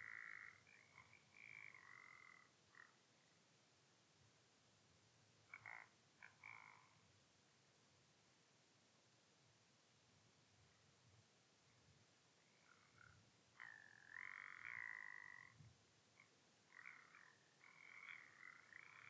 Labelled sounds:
Rock Ptarmigan (Lagopus muta)